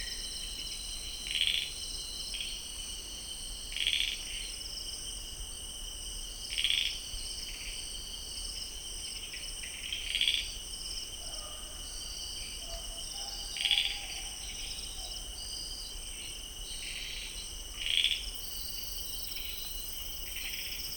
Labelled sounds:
Western Barn Owl (Tyto alba)
- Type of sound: call